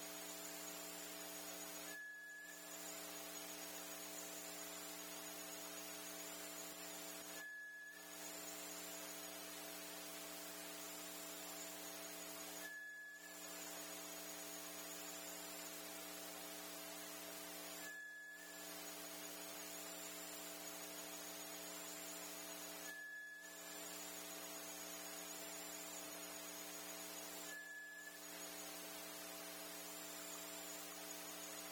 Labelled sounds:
Cinereous Tinamou (Crypturellus cinereus)
- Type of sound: song